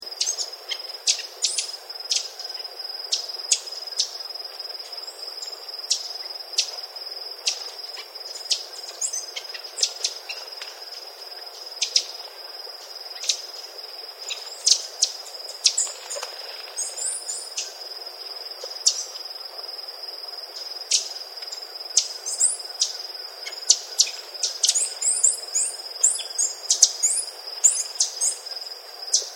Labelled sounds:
Paradise Tanager (Tangara chilensis)
- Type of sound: call
- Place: Serranía Pilón, Pilón Lajas Biosphere Reserve, Beni, Bolivia
- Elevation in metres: 350
- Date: 1997-06-09 17:03
- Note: Four birds. At 1010 m